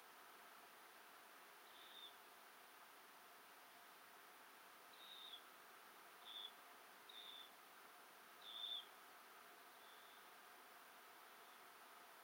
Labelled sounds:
Dunlin (Calidris alpina)
- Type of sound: nocturnal flight call
- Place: Tredrez, France
- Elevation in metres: 10
- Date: 2020-04-24 23:30